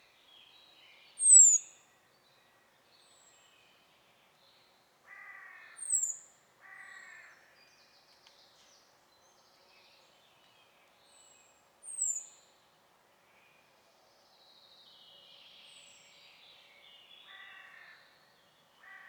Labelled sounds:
European Robin (Erithacus rubecula)
- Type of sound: alarm call
- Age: adult
- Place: Arrondissement de Montbard (near Chassey), Côte-d'Or, Bourgogne-Franche-Comté, France
- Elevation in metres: 320
- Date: 2023-07-14 07:00
- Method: in the hand